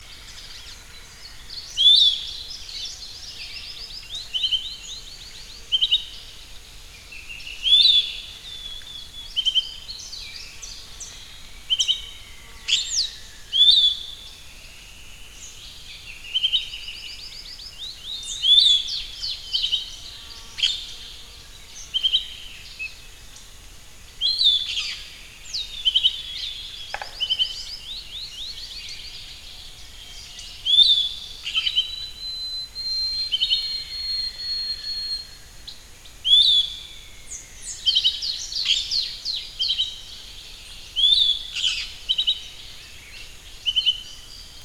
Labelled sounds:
Piratic Flycatcher (Legatus leucophaius)
- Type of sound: song
- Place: Bonampak, Chiapas, Mexico
- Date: 2003-04-09 09:30
- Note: ID certainty 100%. (Archiv. tape 163 side A track 19 seq. A)